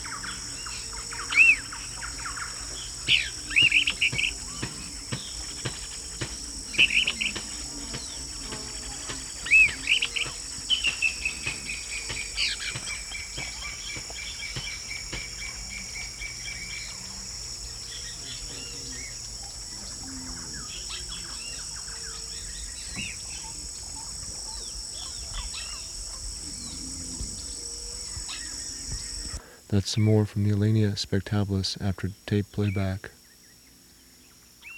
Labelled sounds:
Large Elaenia (Elaenia spectabilis)
- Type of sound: song